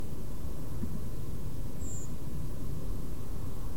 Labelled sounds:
Redwing (Turdus iliacus)
- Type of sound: flight call, nocturnal flight call
- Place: Great Britain (near Hunmanby), North Yorkshire, England, United Kingdom
- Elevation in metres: 60
- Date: 2020-03-13 23:34